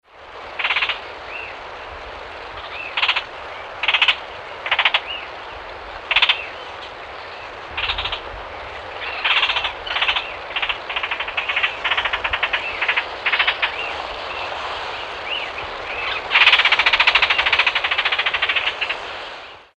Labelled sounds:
Austral Blackbird (Curaeus curaeus)
- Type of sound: song
- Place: PN Los Alereces-Lago Menendez, Chubut, Argentina
- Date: 2006-02-15